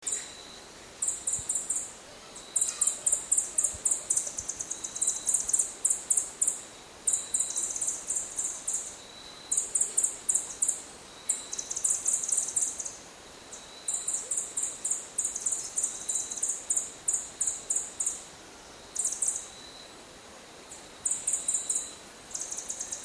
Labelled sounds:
Red Fody (Foudia madagascariensis)
- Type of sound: call, song
- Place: hrs Madagascar Lac Le Carat, Ambatofotsy, 20kms South of Antananarivo
- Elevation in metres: 1270
- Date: 2012-01-24 07:10